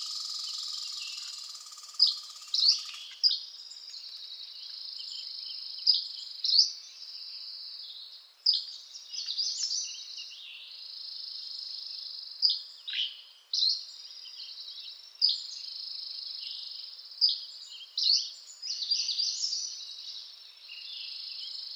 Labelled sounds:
American Dusky Flycatcher (Empidonax oberholseri)
- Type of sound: dawn song